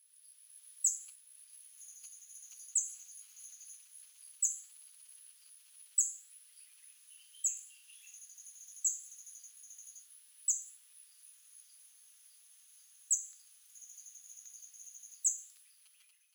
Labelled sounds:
African Pygmy Kingfisher (Ispidina picta)
- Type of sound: call
- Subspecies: picta
- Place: Djibelor, Ziguinchor, Casamance, Senegal
- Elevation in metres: 30
- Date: 2019-05-19 18:45